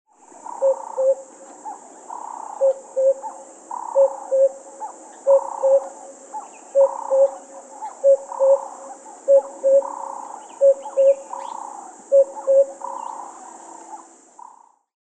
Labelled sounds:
African Cuckoo (Cuculus gularis)
- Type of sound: song
- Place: Omaruru area west, Namibia
- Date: 2016-11-11 8:00